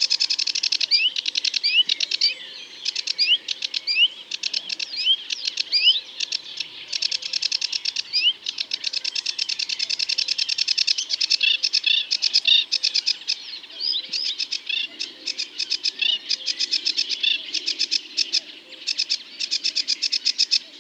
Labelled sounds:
Sedge Warbler (Acrocephalus schoenobaenus)
- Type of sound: song